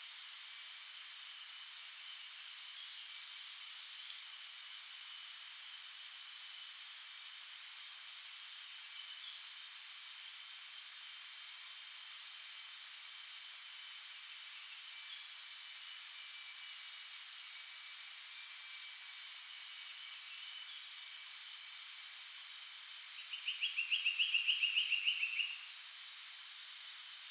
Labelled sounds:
Large Woodshrike (Tephrodornis virgatus)